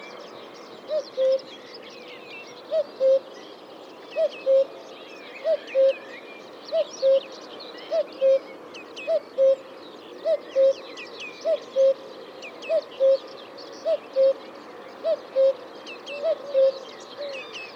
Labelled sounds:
Common Cuckoo (Cuculus canorus)
- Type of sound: song
- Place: Arrondissement des Sables-d'Olonne (near Notre-Dame-de-Monts), Vendée, Pays de la Loire, Journal Blanc, France
- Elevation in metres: 0
- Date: 2021-05-07 08:45